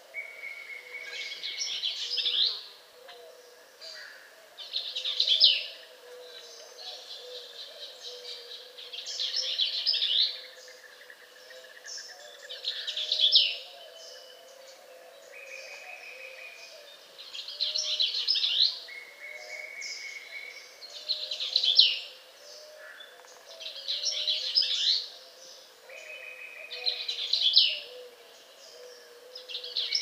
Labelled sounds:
Bell's Vireo (Vireo bellii)
- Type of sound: song